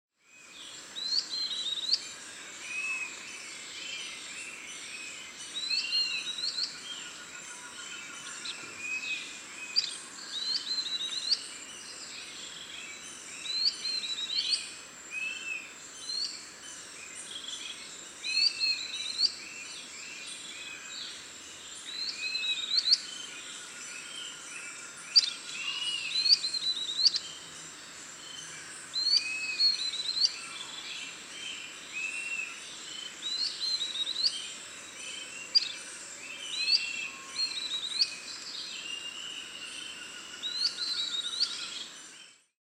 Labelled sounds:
Brown-capped Tyrannulet (Ornithion brunneicapillus)